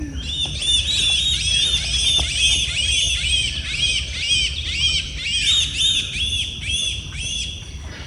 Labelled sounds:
Bar-bellied Cuckooshrike (Coracina striata)
- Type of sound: song
- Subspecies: striata
- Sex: female, male
- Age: adult
- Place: Morong (near Subic Bay Freeport Zone), Bataan, Central Luzon, Philippines
- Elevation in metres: 70
- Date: 2024-03-01 07:40